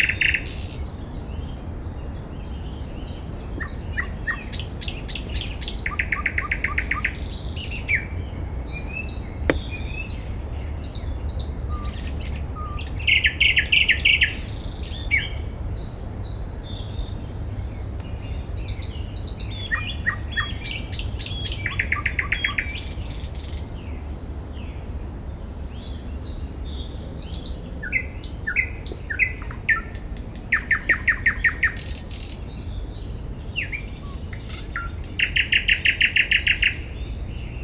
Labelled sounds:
Thrush Nightingale (Luscinia luscinia)
- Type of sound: song